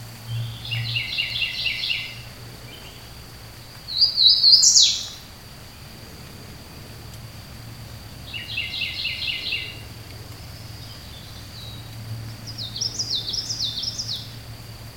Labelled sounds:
Hooded Warbler (Setophaga citrina)
- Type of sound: call
- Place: Caryville, Campbell County, Tennessee, United States
- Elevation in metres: 800
- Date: 2015-07-04 10:30